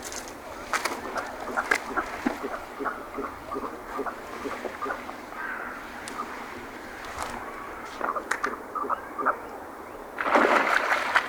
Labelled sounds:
Common Merganser (Mergus merganser)
- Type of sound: call